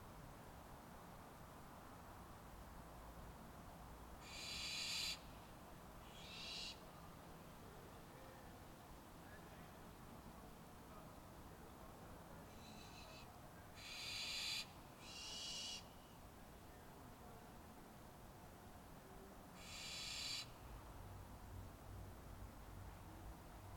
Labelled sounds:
Western Barn Owl (Tyto alba)